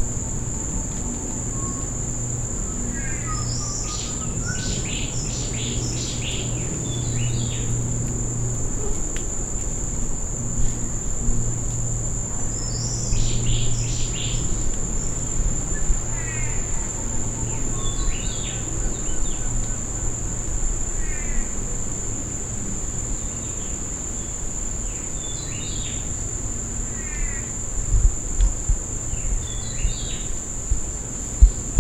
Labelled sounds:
Long-tailed Manakin (Chiroxiphia linearis)
- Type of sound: song